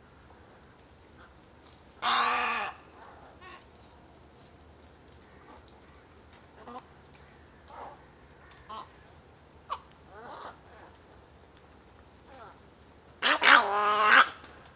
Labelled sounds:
Little Egret (Egretta garzetta)
- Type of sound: call